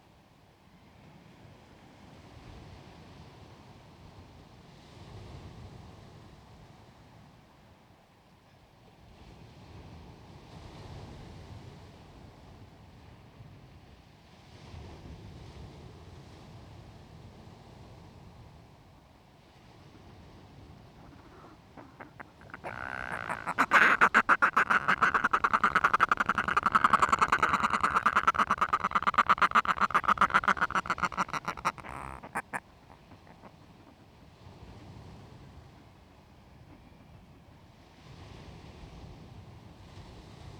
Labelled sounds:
Northern Fulmar (Fulmarus glacialis)
- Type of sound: call